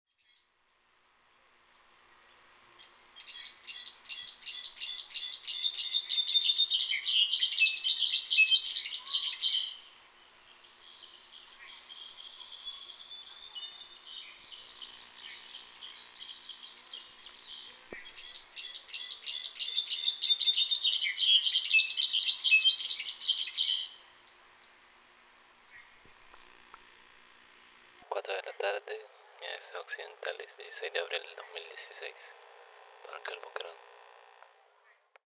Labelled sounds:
Brown-backed Solitaire (Myadestes occidentalis)
- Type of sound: song
- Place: Parque El Boqueron, El Salvador
- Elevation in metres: 1800
- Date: 2016-04-16 15:30